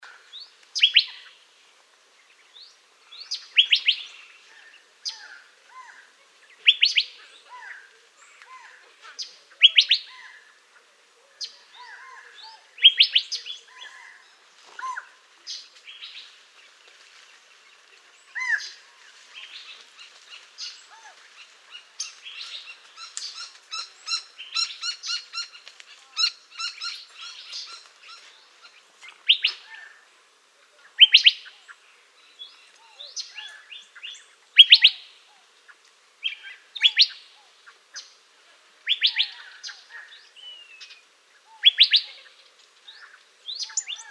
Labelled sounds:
Curve-billed Thrasher (Toxostoma curvirostre)
- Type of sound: call
- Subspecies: maculatum
- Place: Arroyo La Aduana, Álamos, Sonora, Mexico
- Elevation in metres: 500
- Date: 2016-03-20 12:04